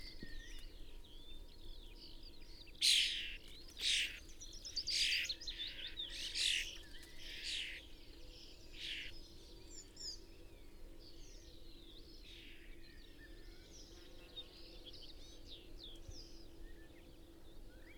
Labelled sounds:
Common Starling (Sturnus vulgaris)
- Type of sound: call
- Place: Ryedale District, (near Helperthorpe), North Yorkshire, England, United Kingdom
- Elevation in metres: 80
- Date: 2019-06-02 06:05
- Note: Starling call ... not filtered ... parabolic ... background noise